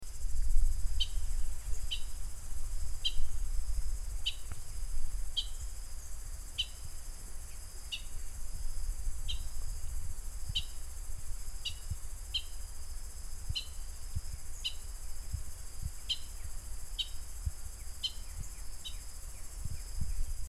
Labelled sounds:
White-lined Tanager (Tachyphonus rufus)
- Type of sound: call?
- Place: Sierra Nevada de Santa Marta, Magdalena, Colombia
- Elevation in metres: 1000
- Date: 2008-02-01 17:55
- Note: After a 20km walk, still far from Minca